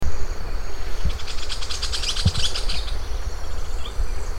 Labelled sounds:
Streaked Flycatcher (Myiodynastes maculatus)
- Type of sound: song
- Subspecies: solitarius
- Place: Forestal Belga (Cruce Caballero), San Pedro, Misiones, Argentina
- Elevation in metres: 420
- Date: 2019-10-21 10:00
- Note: BLL515-04 "AVES ARGENTINAS/AOP Inventario Fauna"